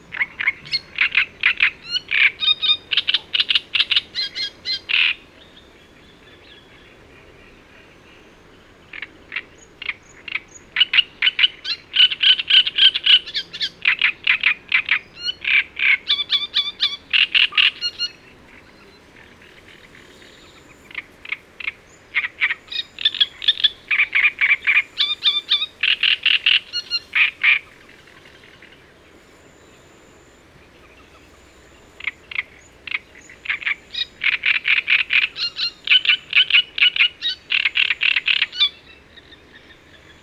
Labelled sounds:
Great Reed Warbler (Acrocephalus arundinaceus)
- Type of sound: song